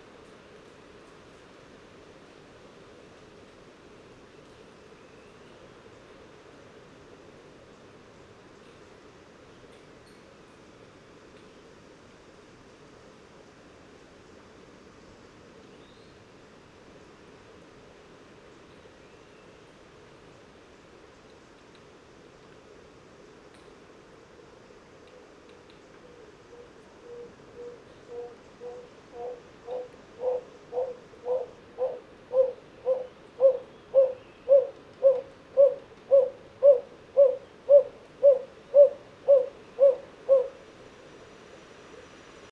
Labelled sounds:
Narina Trogon (Apaloderma narina)
- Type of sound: song